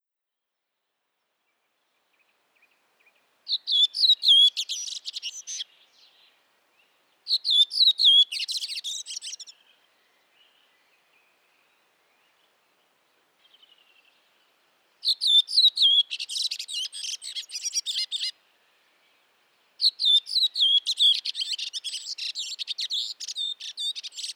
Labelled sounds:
Redwing (Turdus iliacus)
- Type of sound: song
- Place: Palupõhja, Puhja Parish, Tartu maakond, Estonia
- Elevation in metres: 40
- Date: 2021-05-29 08:00